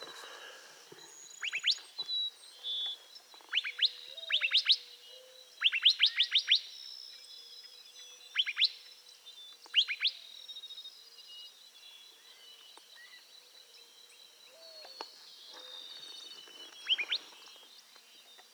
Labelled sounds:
Curve-billed Thrasher (Toxostoma curvirostre)
- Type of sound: call